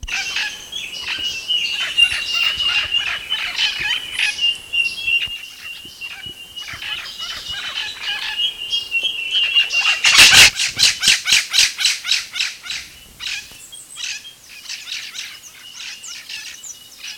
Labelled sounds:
Scaly-naped Amazon (Amazona mercenarius)
- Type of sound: call
- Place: Santa Marta Lorenzo road, Magdalena, Colombia
- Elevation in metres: 500
- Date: 1994-01-03 06:00
- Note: ID certainty 100%. (Archiv. tape 24 side A track 53 seq. A)